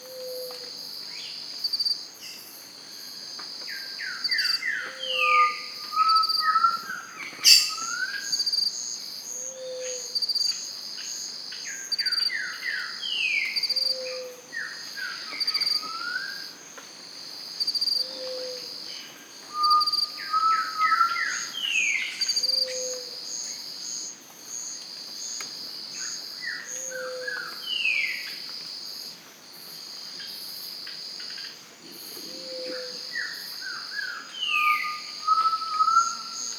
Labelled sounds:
Undulated Tinamou (Crypturellus undulatus)
- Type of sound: song